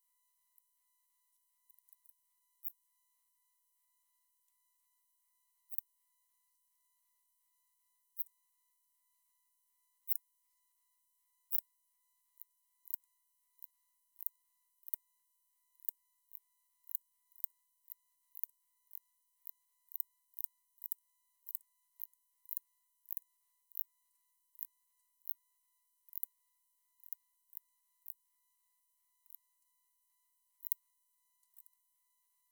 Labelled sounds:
Mediterranean Katydid (Phaneroptera nana)